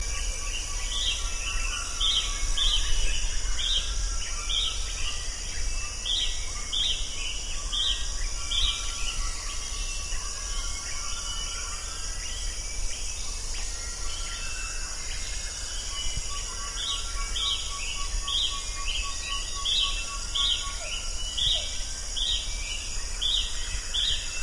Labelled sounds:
Yellow-bellied Bulbul (Alophoixus phaeocephalus)
- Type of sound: song
- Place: Malaysia Planted Forests Zone, Wildlife Buffer, Sarawak, Malaysia
- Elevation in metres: 60
- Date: 2011-03-20 06:05